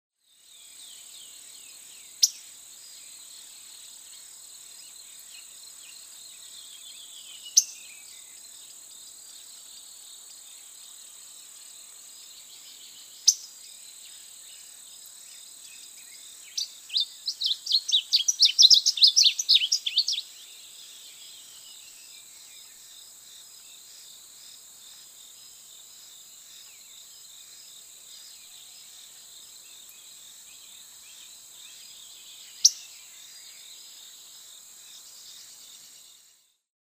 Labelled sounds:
Varied Bunting (Passerina versicolor)
- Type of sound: call, song
- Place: Sycamore Canyon, Santa Cruz County, Arizona, United States
- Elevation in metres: 1200
- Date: 2019-07-27 06:29